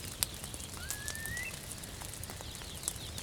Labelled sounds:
Eurasian Curlew (Numenius arquata)
- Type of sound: flight call
- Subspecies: orientalis
- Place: Kabansky District, Buryatiya Republits, Russian Federation
- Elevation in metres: 460
- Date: 2019-06-22 05:00